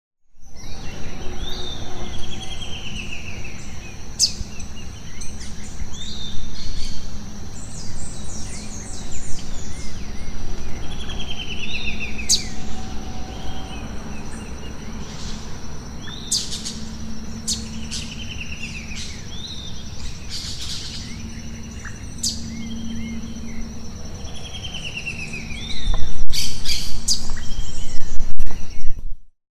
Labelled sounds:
Red-billed Scythebill (Campylorhamphus trochilirostris)
- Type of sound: song
- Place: Reserva Natural la Primavera, Ibagué, Tolima, Colombia
- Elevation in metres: 1100
- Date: 2017-08-30 07:30